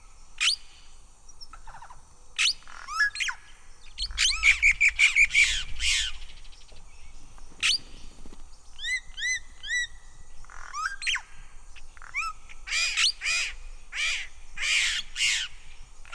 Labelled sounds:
Yellow-rumped Cacique (Cacicus cela)